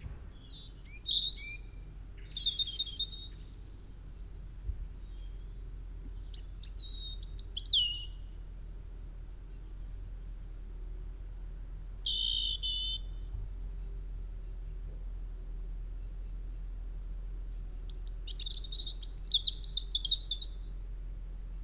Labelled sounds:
European Robin (Erithacus rubecula)
- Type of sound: song